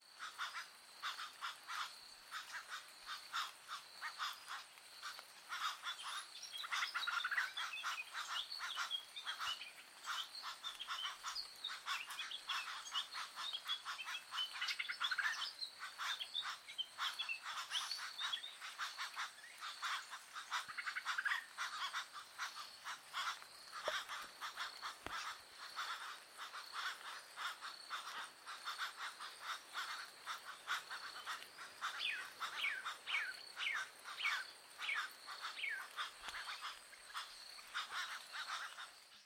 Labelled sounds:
Capuchin Babbler (Turdoides atripennis)
- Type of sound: call
- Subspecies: atripennis
- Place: Libassa Ecolodge, Margibi, Liberia
- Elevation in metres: 10
- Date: 2015-05-31 07:00
- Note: Recorded during light rain. Small group in forest understorey. Possibly also Western Nicator in background